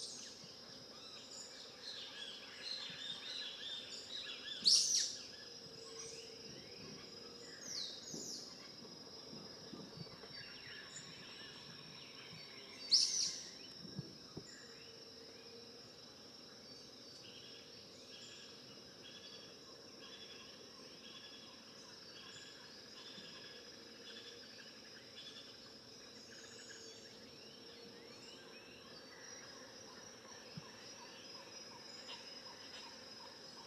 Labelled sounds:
Golden-cheeked Woodpecker (Melanerpes chrysogenys)